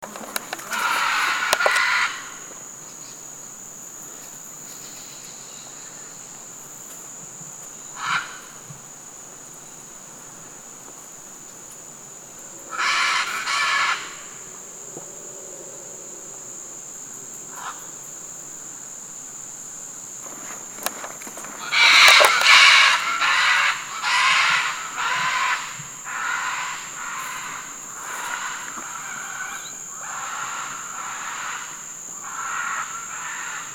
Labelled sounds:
Scarlet Macaw (Ara macao)
- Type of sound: call
- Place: Purus River, Boca do Acre, State of Amazonas, Brazil
- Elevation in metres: 150
- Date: 2016-05-24 06:30
- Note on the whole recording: FCF01642 - Fonoteca Casa da Floresta